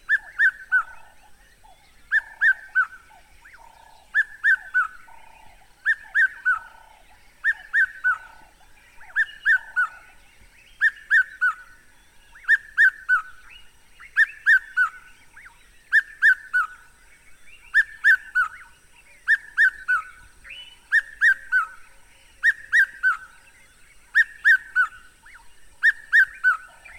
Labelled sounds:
Red-chested Cuckoo (Cuculus solitarius)
- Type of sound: song